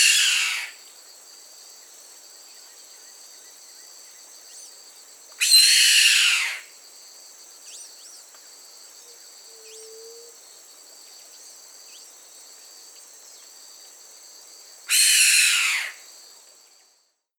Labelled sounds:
Black Caracara (Daptrius ater)
- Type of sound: call